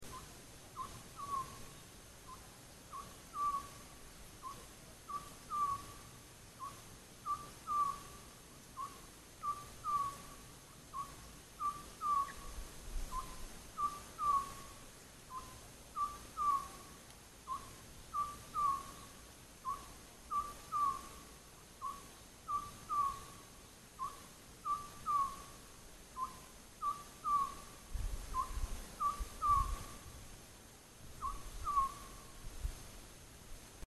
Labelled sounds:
Oriental Scops Owl (Otus sunia)
- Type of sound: song
- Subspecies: stictonotus
- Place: Chungpung-dong, Gwangju, South Korea
- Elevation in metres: 170
- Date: 2014-05-17 13:00